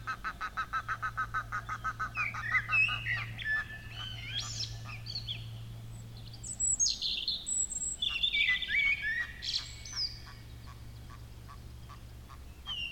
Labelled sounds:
Red-throated Loon (Gavia stellata)
- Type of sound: flight call